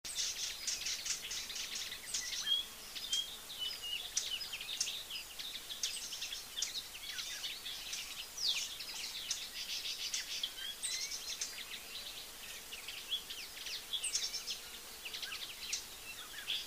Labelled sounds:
Common Linnet (Linaria cannabina)
- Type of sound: call, flight call, song
- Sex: female, male
- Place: arroyo algarbe, hinojos, huelva, andalucía, Spain
- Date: 2016-01-26
- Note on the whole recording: Parte 3 de 6. Songscape de pardillo. Este audio está tomado a lo largo de la tarde cuando estos sociables pájaros van a las espesas orillas de un pequeño arroyo con algo de agua a beber, bañarse, socializar y descansar. Las orillas están jalonadas de algunos grupos de álamos y de espesas zarzas tupidas. En klos alrededores un olivar adehesado y un campo de trigo